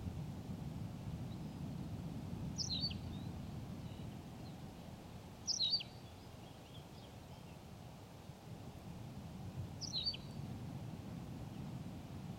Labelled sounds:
Tawny Pipit (Anthus campestris)
- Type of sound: song